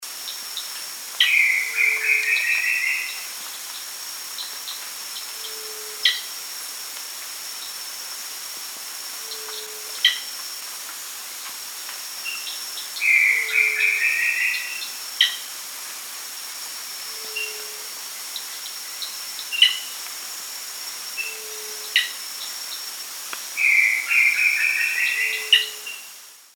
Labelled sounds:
Brown Tinamou (Crypturellus obsoletus)
- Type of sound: song
- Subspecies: obsoletus
- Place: Ubatuba, SP. Folha Seca, Brazil
- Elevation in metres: 30
- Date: 1997-01-02 07:15